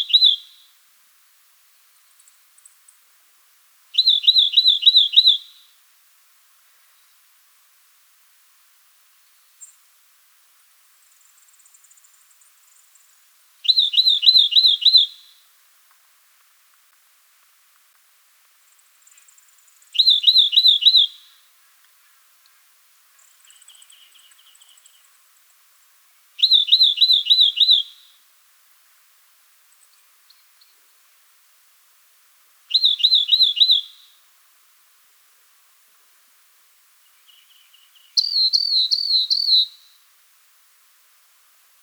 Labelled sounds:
Rock Wren (Salpinctes obsoletus)
- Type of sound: song